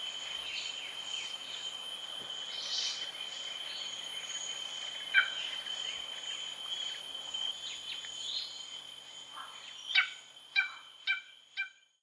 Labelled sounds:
Greater Racket-tailed Drongo (Dicrurus paradiseus)
- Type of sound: song